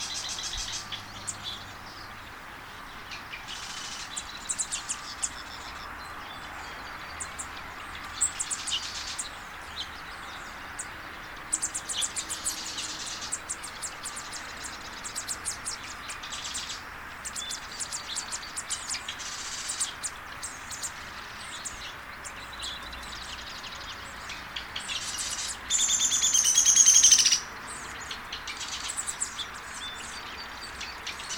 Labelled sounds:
American Yellow Warbler (Setophaga aestiva)